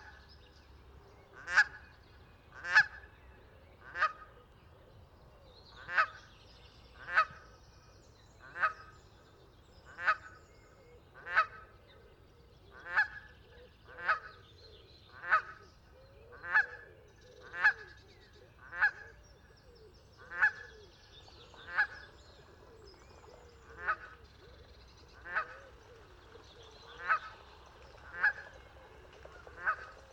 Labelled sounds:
Canada Goose (Branta canadensis)
- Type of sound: call